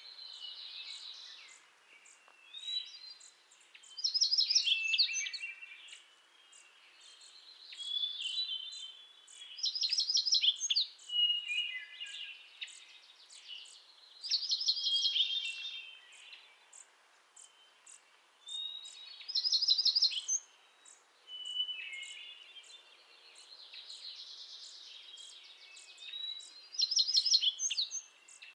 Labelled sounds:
Yellow-eyed Junco (Junco phaeonotus)
- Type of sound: song